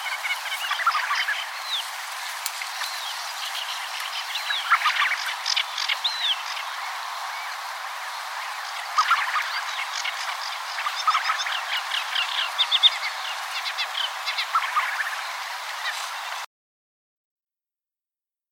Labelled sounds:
Tufted Duck (Aythya fuligula)
- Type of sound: call
- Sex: male
- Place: Gålö, Stockholm County, Sweden
- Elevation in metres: 10
- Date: 2019-05-12 08:30
- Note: Group of nine birds, 7 males and two females